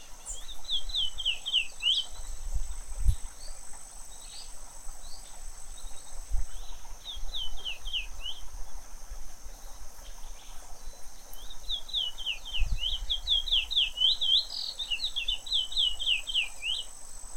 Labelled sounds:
Chestnut-bellied Seed Finch (Sporophila angolensis)
- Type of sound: song
- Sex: male
- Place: Bofete, São Paulo, Brazil
- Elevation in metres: 550
- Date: 2019-01-06 10:00